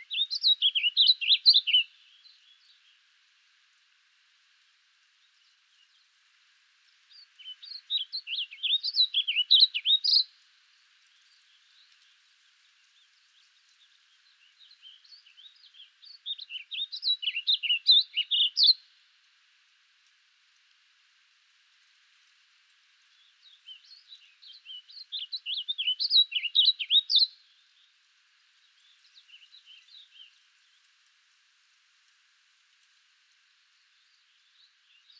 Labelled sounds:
Warbling Vireo (Vireo gilvus)
- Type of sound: song